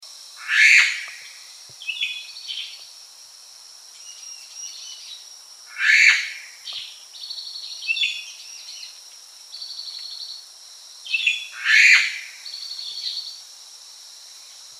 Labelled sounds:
White-winged Magpie (Urocissa whiteheadi)
- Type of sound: call
- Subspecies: xanthomelana
- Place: Bach Ma National Park, Vietnam
- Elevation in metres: 1000
- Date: 2010-03-14